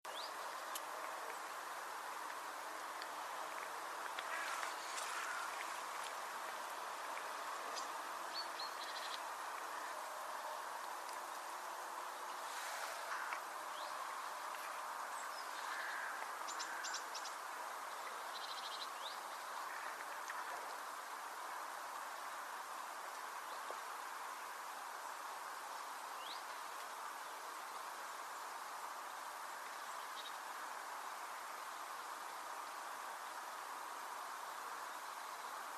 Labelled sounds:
Common Chiffchaff (Phylloscopus collybita)
- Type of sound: call
- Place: Neuenheimer Feld, Rhein-Neckar-Kreis (near Heidelberg), Karlsruhe, Baden-Württemberg, Germany
- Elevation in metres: 110
- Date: 2018-12-28 16:10